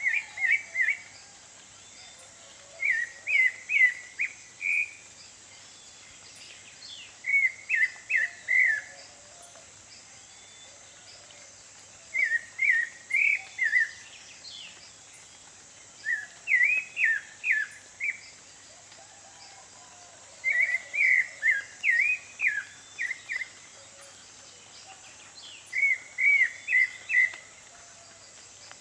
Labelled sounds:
Pale-breasted Thrush (Turdus leucomelas)
- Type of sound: song